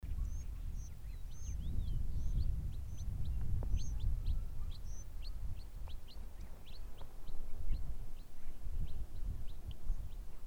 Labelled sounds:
Citron-headed Yellow Finch (Sicalis luteocephala)
- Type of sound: call
- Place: Rio Seco, Yavi, Jujuy, Argentina
- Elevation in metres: 3500
- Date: 2012-02-14 15:00